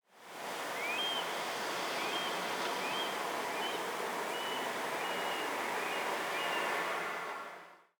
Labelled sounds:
Eurasian Stone-curlew (Burhinus oedicnemus)
- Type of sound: nocturnal flight call
- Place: Cordes-sur-Ciel, Tarn, Occitanie, France
- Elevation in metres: 280
- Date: 2024-01-24 21:25
- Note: High-pass filtered. m10 + em172 module